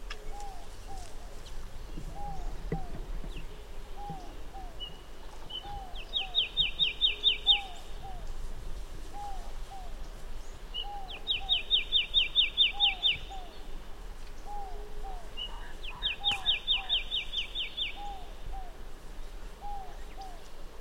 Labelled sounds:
Golden Vireo (Vireo hypochryseus)
- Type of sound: song